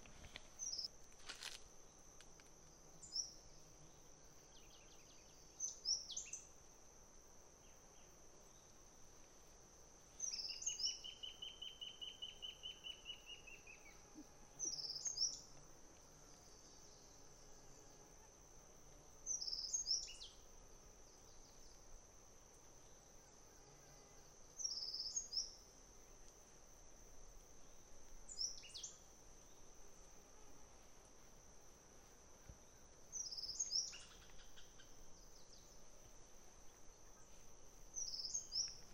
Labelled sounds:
White-winged Tanager (Piranga leucoptera)
- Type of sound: song